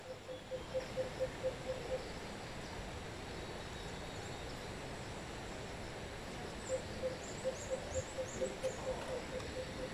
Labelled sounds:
Red-crowned Barbet (Psilopogon rafflesii)
- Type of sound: song
- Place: Gunung Gading NP HQ, Sarawak, Malaysia
- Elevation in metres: 60
- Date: 2019-12-29 17:38
- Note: Solved as red-crowned barbet, unusual considering it seems as if it was interacting with some red-throated barbets around the same area